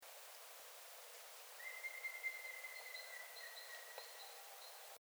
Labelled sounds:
Grey-headed Woodpecker (Picus canus)
- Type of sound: song
- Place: Naturpark Stromberg-Heuchelberg, Baden-Württemberg, Germany
- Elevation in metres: 400
- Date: 2014-03-02
- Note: Afternoon